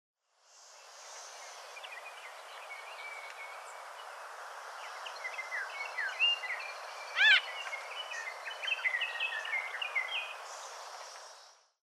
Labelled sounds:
Scott's Oriole (Icterus parisorum)
- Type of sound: call, song
- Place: Laguna Meadows Trail, Big Bend National Park, Brewster Co., Texas, United States
- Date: 2011-06-18 10:39